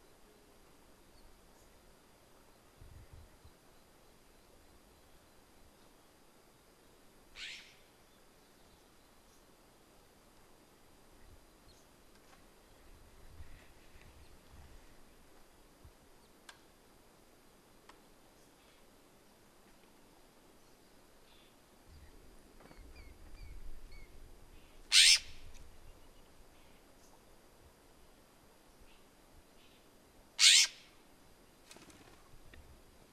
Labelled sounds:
Sharp-shinned Hawk (Accipiter striatus)
- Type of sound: call